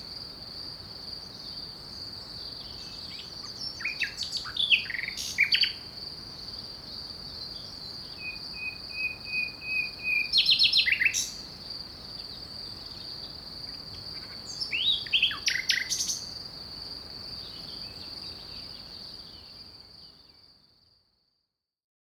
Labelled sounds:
Common Nightingale (Luscinia megarhynchos)
- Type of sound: song